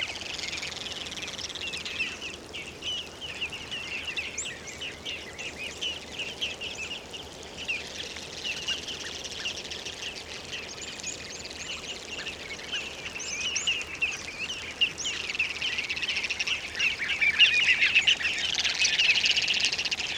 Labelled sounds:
Ruddy Turnstone (Arenaria interpres)